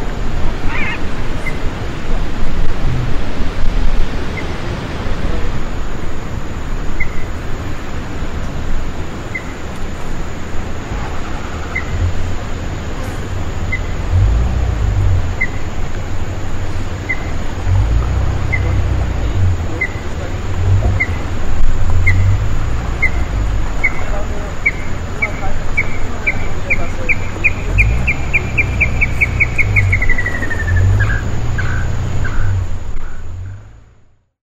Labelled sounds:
Small-billed Tinamou (Crypturellus parvirostris)
- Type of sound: song